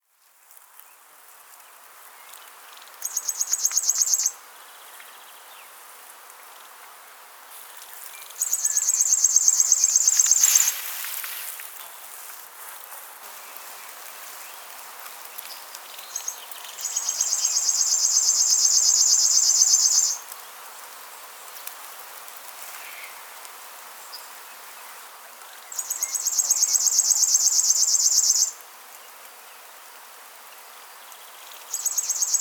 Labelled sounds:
River Warbler (Locustella fluviatilis)
- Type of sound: song
- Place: Tokaj, Tokaji, Borsod-Abaúj-Zemplén, Hungary
- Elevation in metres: 90
- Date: 2014-05-22 15:30